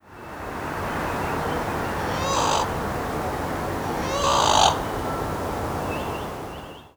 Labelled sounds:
Channel-billed Cuckoo (Scythrops novaehollandiae)
- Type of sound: call
- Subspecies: novaehollandiae
- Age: adult
- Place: Dickinson Reserve Playground (near Kew), City of Boroondara, Victoria, Australia
- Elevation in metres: 50
- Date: 2023-11-11 07:30
- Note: Single adult perched in a London Plane tree, presumably calling to its mate which had just flown off minutes earlier. Prior to this, the two made soft contact calls to each other when they were in the same tree